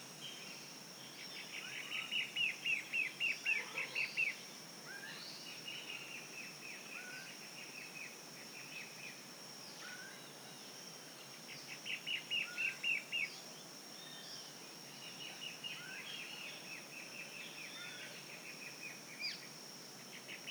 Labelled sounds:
Silvery-flanked Antwren (Myrmotherula luctuosa)